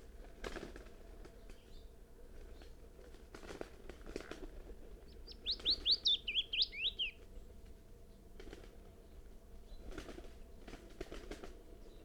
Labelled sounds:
Willow Warbler (Phylloscopus trochilus)
- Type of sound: song